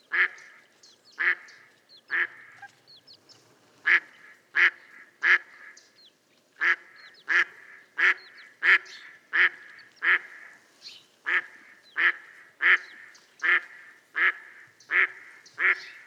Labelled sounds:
Mexican Duck (Anas diazi)
- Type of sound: call